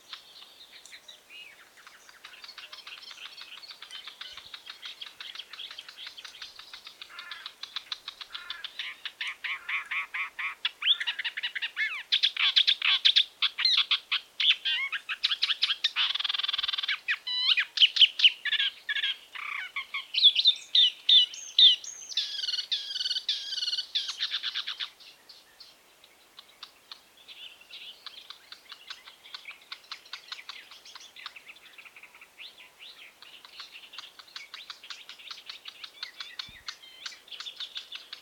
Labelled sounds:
Thick-billed Warbler (Arundinax aedon)
- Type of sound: song